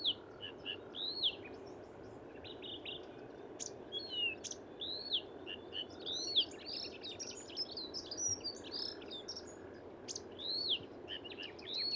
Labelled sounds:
Blyth's Reed Warbler (Acrocephalus dumetorum)
- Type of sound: song